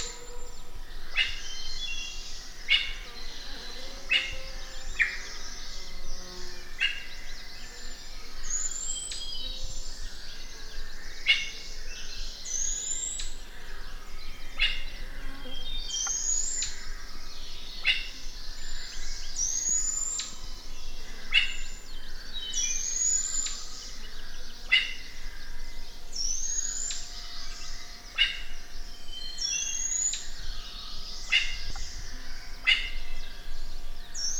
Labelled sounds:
Lady Amherst's Pheasant (Chrysolophus amherstiae)
- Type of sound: call